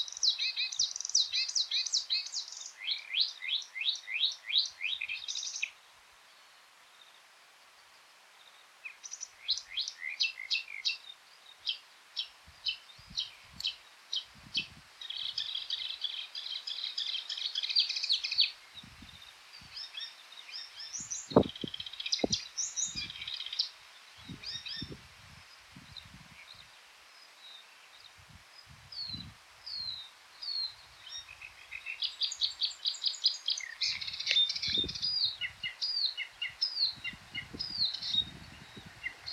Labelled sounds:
Marsh Warbler (Acrocephalus palustris)
- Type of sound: song